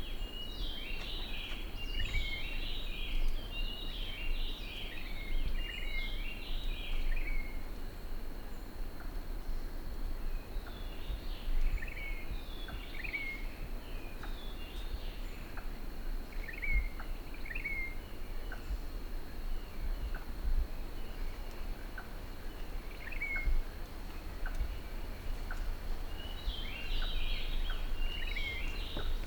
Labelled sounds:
White-bellied Wren (Uropsila leucogastra)
- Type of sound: song